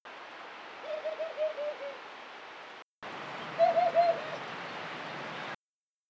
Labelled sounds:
African Collared Dove (Streptopelia roseogrisea)
- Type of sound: song
- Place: Trappes, Yvelines, Île-de-France, France
- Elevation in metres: 160
- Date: 2020-09-26 07:30